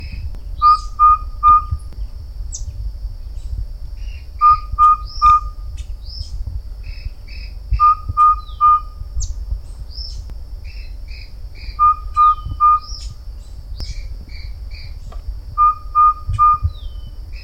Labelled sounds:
Subtropical Pygmy Owl (Glaucidium parkeri)
- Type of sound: song
- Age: adult
- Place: Reserva Forestal El Zarza, Provincia de Zamora Chinchipe, Ecuador
- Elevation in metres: 1600
- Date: 2021-08-07 07:00